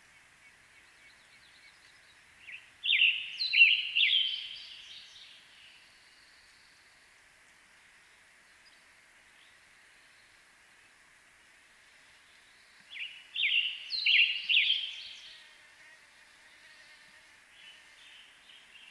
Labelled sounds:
Western Tanager (Piranga ludoviciana)
- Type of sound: song